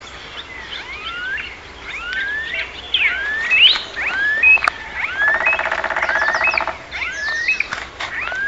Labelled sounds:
Smooth-billed Ani (Crotophaga ani)
- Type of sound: alarm call
- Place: Bachaquero, Venezuela
- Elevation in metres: 10
- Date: 2011-03-14